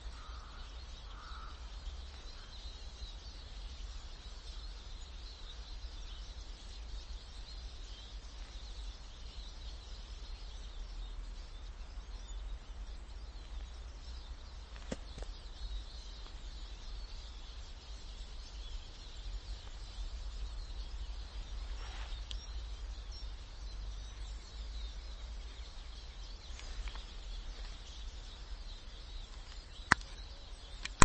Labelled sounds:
Eurasian Siskin (Spinus spinus)
- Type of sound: call, song
- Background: Rook (Corvus frugilegus)
- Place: Gmina Kęty (near Kęty), Powiat oświęcimski, Małopolskie, Poland
- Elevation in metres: 280
- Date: 2021-02-10 12:51
- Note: very big group